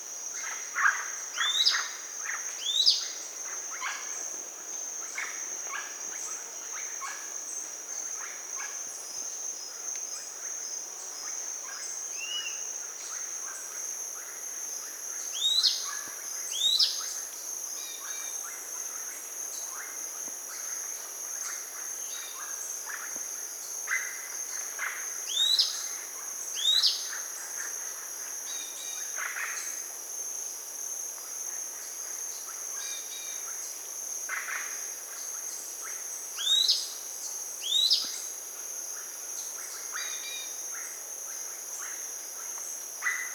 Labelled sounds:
Zimmer's Flatbill (Tolmomyias assimilis)
- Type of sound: call
- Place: Nuevo Mundo, Resguardo Indígena Jardín de la Sierra, Orito, Putumayo, Colombia
- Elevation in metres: 1200
- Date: 2019-01-03 16:30
- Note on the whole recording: same ind. as XC449525